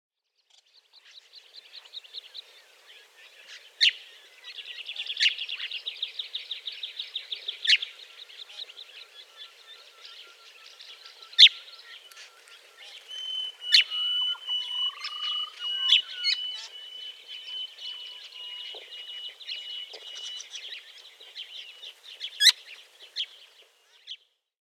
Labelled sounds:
White-browed Woodswallow (Artamus superciliosus)
- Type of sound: call
- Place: Paroo Darling National Park, New South Wales, Australia
- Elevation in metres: 120
- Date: 2020-09-02 09:30
- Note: Foreground caller definitely White-browed Woodswallow. Possible Masked Woodswallow calling in background